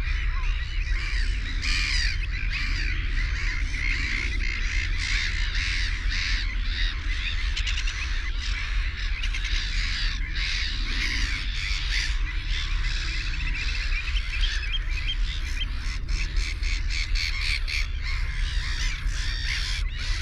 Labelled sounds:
Black-headed Gull (Chroicocephalus ridibundus)